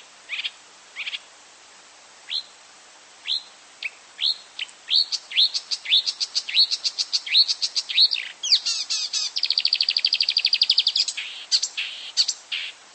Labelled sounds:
Marsh Warbler (Acrocephalus palustris)
- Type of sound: song